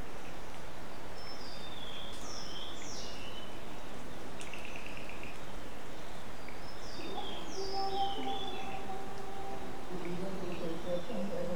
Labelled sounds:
White-bellied Blue Robin (Sholicola albiventris)
- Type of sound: song